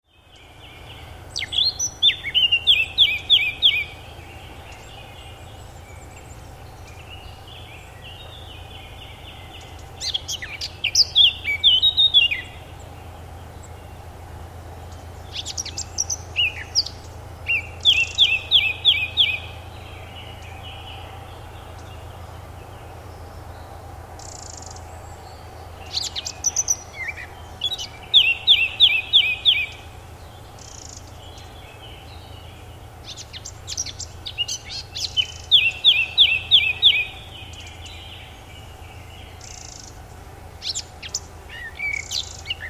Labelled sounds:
Eurasian Blackcap (Sylvia atricapilla)
- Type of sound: song
- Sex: male
- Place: Piñeiral do Con do Forno, Arousa, Galicia, Spain
- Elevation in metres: 30
- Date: 2021-07-22 09:00
- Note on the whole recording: Phrases end in four notes with "h" form